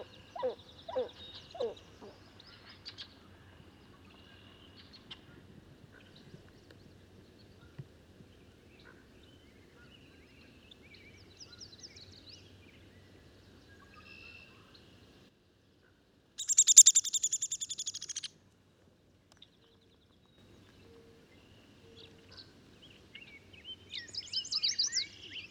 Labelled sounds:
Pied-billed Grebe (Podilymbus podiceps)